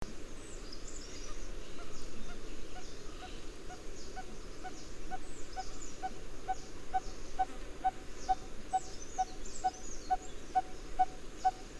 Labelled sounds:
Coppersmith Barbet (Psilopogon haemacephalus)
- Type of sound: call
- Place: Bhagwan Mahaveer Sanctuary And Mollem National Park (near Mollem), South Goa, Goa, India
- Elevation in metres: 220
- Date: 2011-03-30 17:30